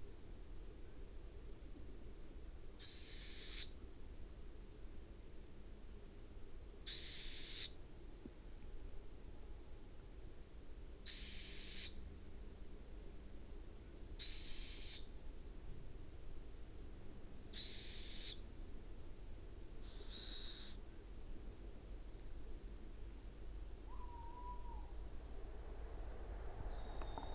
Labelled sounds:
Little Owl (Athene noctua)
- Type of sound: call